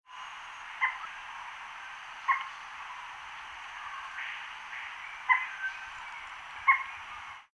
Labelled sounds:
Pompadour Cotinga (Xipholena punicea)
- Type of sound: call
- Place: Allpahuayo - Mishana Reserve, Loreto, Peru
- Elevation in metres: 120
- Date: 2010-07-19 09:00